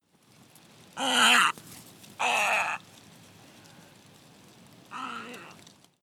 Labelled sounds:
Little Egret (Egretta garzetta)
- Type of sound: flight call
- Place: Lisle-sur-Tarn, Tarn, Occitanie, France
- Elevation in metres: 130
- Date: 2020-07-02 15:15